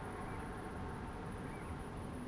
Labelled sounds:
Common Ringed Plover (Charadrius hiaticula)
- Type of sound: flight call
- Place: Trédrez-Locquémeau, Côtes-d'Armor, Bretagne, France
- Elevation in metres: 10
- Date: 2019-08-01 23:30